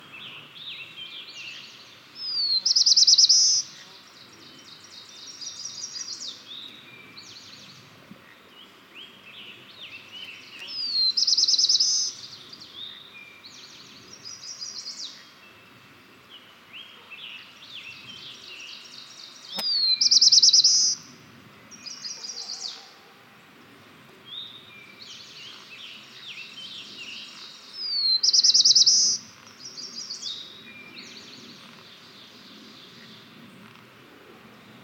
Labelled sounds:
Black-throated Blue Warbler (Setophaga caerulescens)
- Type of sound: song
- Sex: male
- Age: adult
- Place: Lancy Brook Wetlands Brookline / Mason, Hillsborough County, New Hampshire, United States
- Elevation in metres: 110
- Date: 2021-05-16 06:00